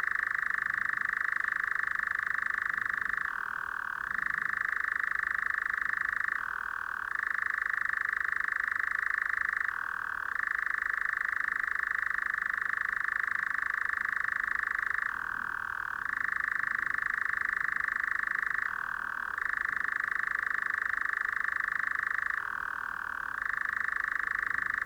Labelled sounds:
European Nightjar (Caprimulgus europaeus)